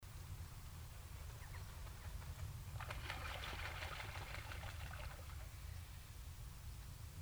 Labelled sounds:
Great Cormorant (Phalacrocorax carbo)
- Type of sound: wingsong
- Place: río jándula, sierra de andújar, jaén, andalucía, Spain
- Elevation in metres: 240
- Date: 2017-11-23
- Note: ejemplar levantando vuelo tras su sesión de pesca para retornar al posadero elegido por un grupo de ejemplares, un árbol muerto a la orilla del río. El hábitat consiste en bosque mixto de pinos y encinas con matorral mediterráneo a la orilla de un río caudaloso